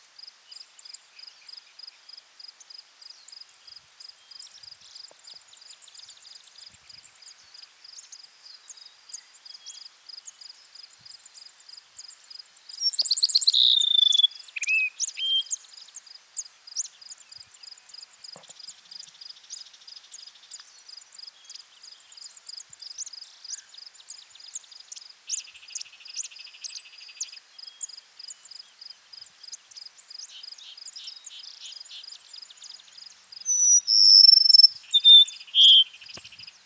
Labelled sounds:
Cassin's Sparrow (Peucaea cassinii)
- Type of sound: song